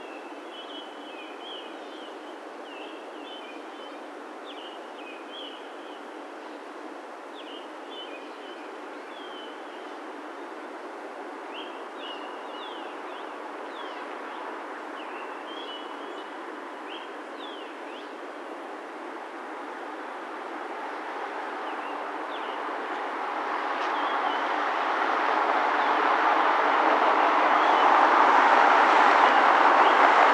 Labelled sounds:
Austral Thrush (Turdus falcklandii)